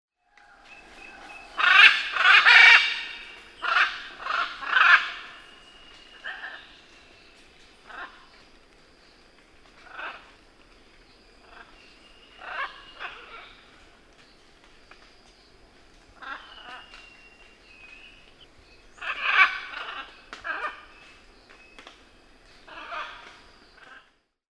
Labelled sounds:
Blue-and-yellow Macaw (Ara ararauna)
- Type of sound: call
- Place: Cristalino Jungle Lodge, MT, Brazil
- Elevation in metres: 200
- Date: 2011-08-08 15:50
- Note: Natural vocalization. Perched